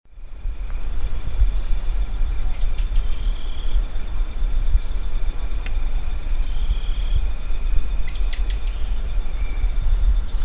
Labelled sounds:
Chestnut-capped Brushfinch (Arremon brunneinucha)
- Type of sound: song
- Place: RNA Arrierito Antioqueño, Anorí, Antioquia, Colombia
- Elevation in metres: 1400
- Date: 2010-01-27 15:50